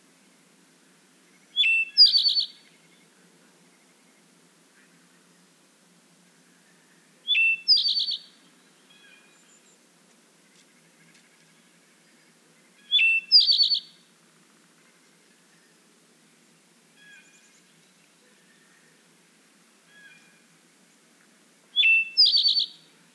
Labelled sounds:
Eastern Towhee (Pipilo erythrophthalmus)